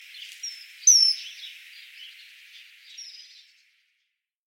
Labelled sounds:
Common Kingfisher (Alcedo atthis)
- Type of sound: flight call
- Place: La Sauge LNM (near Cudrefin), Broye-Vully, Vaud, Switzerland
- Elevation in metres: 440
- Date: 2016-02-02 08:15